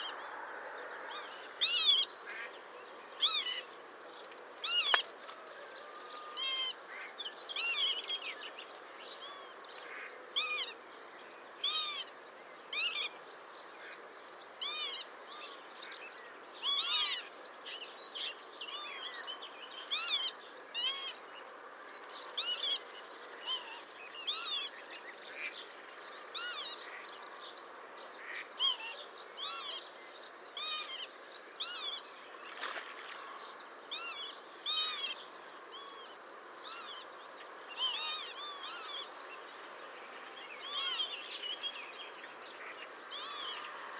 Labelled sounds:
Northern Lapwing (Vanellus vanellus)
- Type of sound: call
- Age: adult
- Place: Zone d'immersion de Willemeau, Tournai, Hainaut, Wallonie, Belgium
- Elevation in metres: 40
- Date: 2021-06-10 07:13
- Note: Calls of several birds on the ground